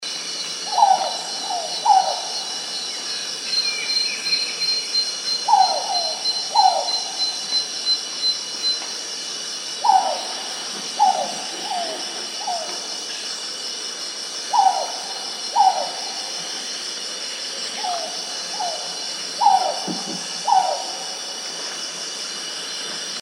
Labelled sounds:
Papuan Boobook (Ninox theomacha)
- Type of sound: song
- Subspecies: theomacha
- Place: Elevala River, Western Province, Papua New Guinea
- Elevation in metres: 30
- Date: 2007-06-15 19:06
- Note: Two birds, presumably a pair